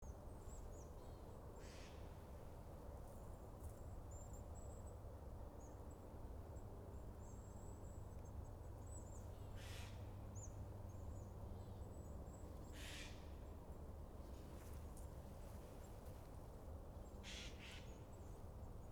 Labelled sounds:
Eurasian Jay (Garrulus glandarius)
- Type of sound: call
- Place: Zvenigovsky District, Mari El Republic, Russian Federation
- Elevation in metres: 80
- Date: 2013-11-02 09:30